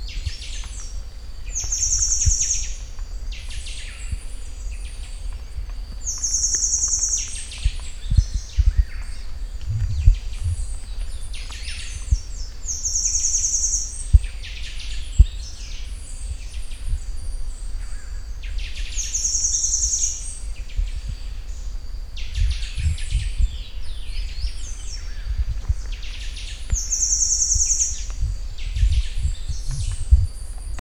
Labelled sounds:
Temminck's Seedeater (Sporophila falcirostris)
- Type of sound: song